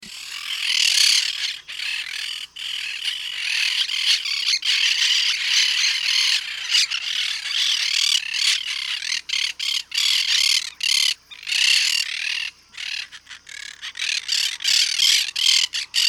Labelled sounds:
Monk Parakeet (Myiopsitta monachus)
- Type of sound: call
- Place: Fazenda Santa Tereza, Rio Pixaim, Mato Grosso, Brazil
- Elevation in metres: 110
- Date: 2012-10-14 07:30
- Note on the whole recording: natural vocalizations; calls from a few birds coming and going from a nesting colony built into a Jabiru nest